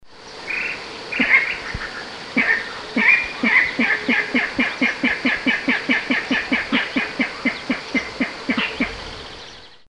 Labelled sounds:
Spotted Rail (Pardirallus maculatus)
- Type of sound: song
- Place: Carapari, Acambuco, Salta, Argentina
- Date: 2005-08-10